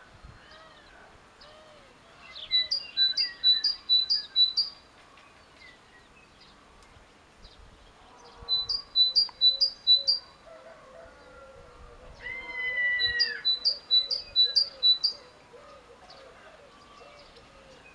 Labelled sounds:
Great Tit (Parus major)
- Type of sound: song